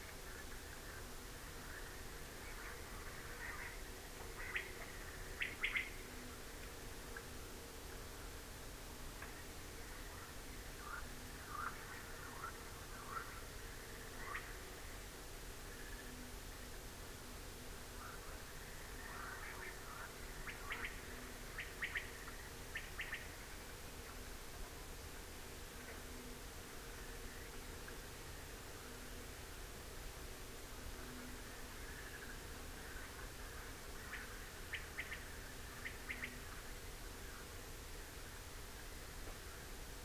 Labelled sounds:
Common Quail (Coturnix coturnix)
- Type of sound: nocturnal flight call
- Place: Minnertsga, Waadhoeke, Friesland, Netherlands
- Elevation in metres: 0
- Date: 2022-06-23 03:00